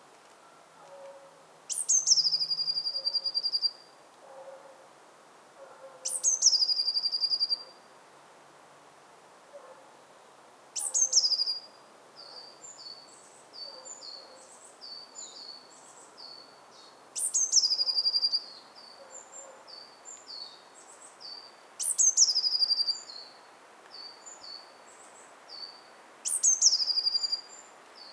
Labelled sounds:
Eurasian Blue Tit (Cyanistes caeruleus)